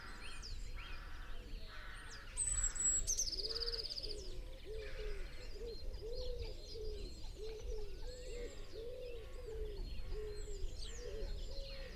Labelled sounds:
Eurasian Blue Tit (Cyanistes caeruleus)
- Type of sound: call
- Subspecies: obscurus
- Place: Ryedale District, (near Helperthorpe), North Yorkshire, England, United Kingdom
- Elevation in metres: 80
- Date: 2010-02-23 07:52